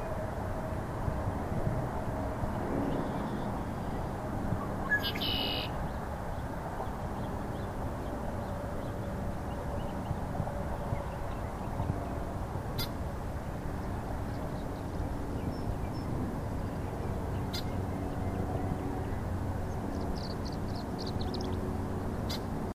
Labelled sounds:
Red-winged Blackbird (Agelaius phoeniceus)